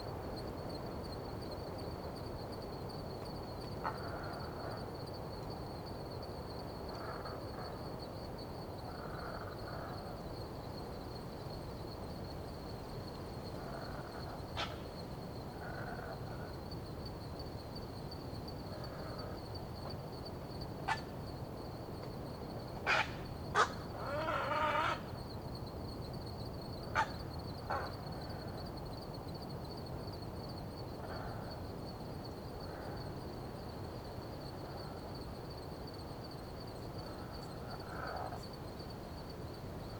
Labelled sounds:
Australian White Ibis (Threskiornis molucca)
- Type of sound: call